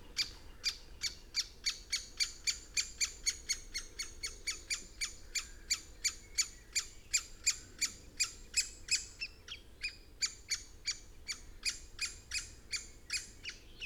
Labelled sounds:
Great Spotted Woodpecker (Dendrocopos major)